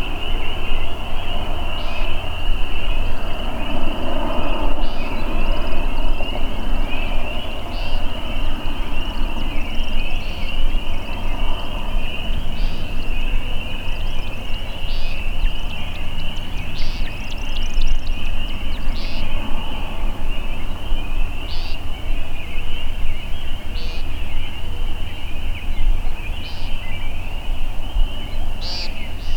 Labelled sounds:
American Woodcock (Scolopax minor)